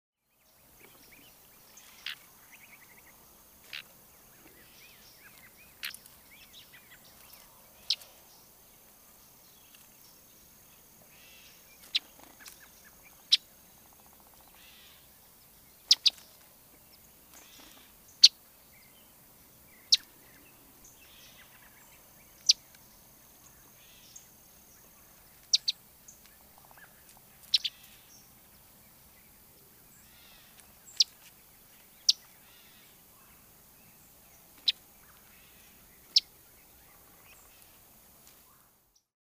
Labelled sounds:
Sedge Wren (Cistothorus stellaris)
- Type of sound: call
- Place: Attwater Prairie Chicken NWR, Colorado County, Texas, United States
- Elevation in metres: 60
- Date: 2018-02-18 09:24
- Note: at least two